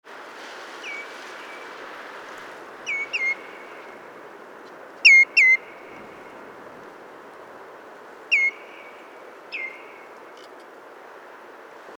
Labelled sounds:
Common Greenshank (Tringa nebularia)
- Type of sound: call
- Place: Knuthöjdmossen, Hällefors Närke, Sweden
- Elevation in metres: 190
- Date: 2011-05-01 08:36
- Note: call two syllables instead of the usual three